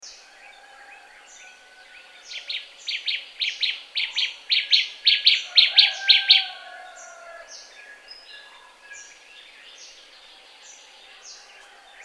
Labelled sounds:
Evergreen Forest Warbler (Bradypterus lopezi)
- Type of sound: song
- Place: Malawi - Luwawa Forest Lodge area, Mzimba, Northern Region, Malawi
- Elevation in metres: 1600
- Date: 2015-11-28 07:10
- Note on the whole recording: Same bird as XC311645